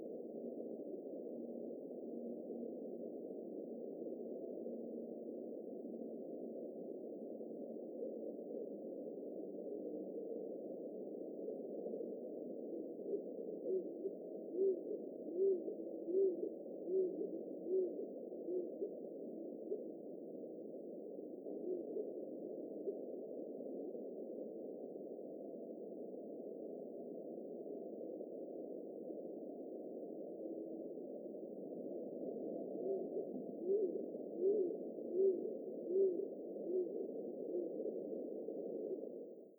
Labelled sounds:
Stock Dove (Columba oenas)
- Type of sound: song